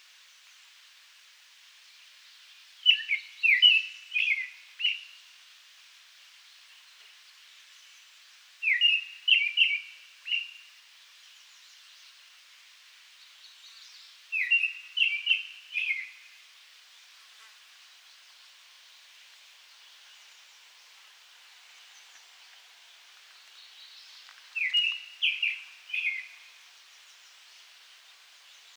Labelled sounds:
American Robin (Turdus migratorius)
- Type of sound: song